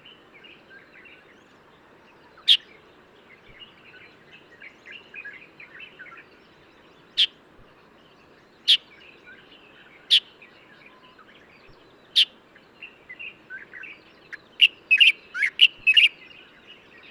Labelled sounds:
Light-vented Bulbul (Pycnonotus sinensis)